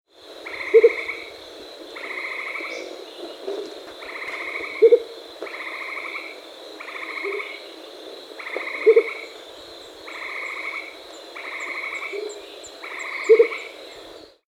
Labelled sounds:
Andean Motmot (Momotus aequatorialis)
- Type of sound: song
- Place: Bosque Bremen, Quindio, Colombia
- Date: 2010-01-03 09:00